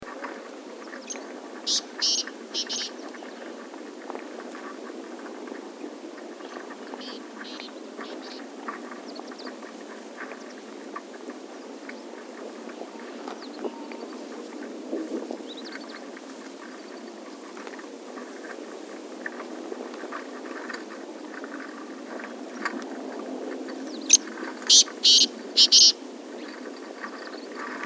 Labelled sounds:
Black Francolin (Francolinus francolinus)
- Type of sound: song
- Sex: male
- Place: Lala-Naliya Grassland Reserve, Kutch, Gujarat (approx location), India
- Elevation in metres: 80
- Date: 2013-01-30 07:25